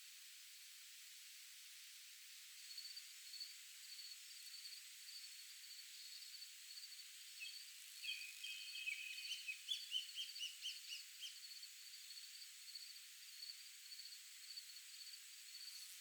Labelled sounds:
Grey-collared Becard (Pachyramphus major)
- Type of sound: call